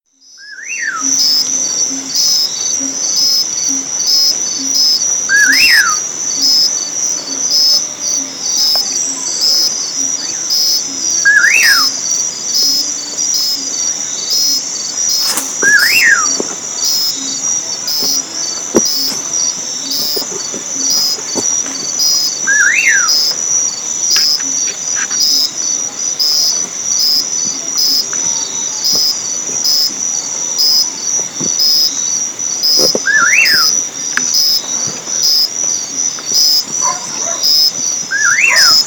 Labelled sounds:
Pauraque (Nyctidromus albicollis)
- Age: adult
- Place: Samaná, Caldas, Colombia
- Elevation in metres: 1000
- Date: 2020-08-01 18:30